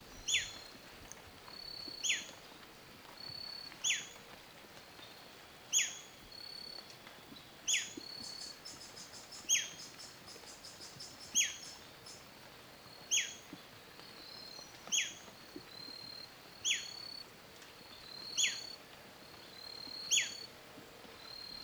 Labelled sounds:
Russet-winged Spadebill (Platyrinchus leucoryphus)
- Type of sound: song
- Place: Joinville, Santa Catarina, Brazil
- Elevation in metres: 40
- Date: 2018-10-12 07:00